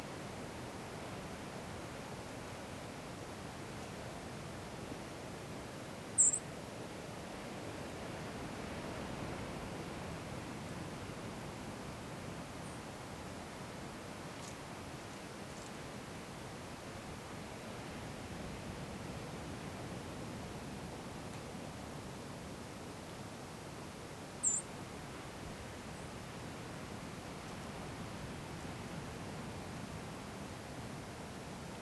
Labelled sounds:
White-throated Sparrow (Zonotrichia albicollis)
- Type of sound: call
- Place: 17th Street Avalon, Cape May County, New Jersey, United States
- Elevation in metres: 0
- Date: 2017-01-19 11:24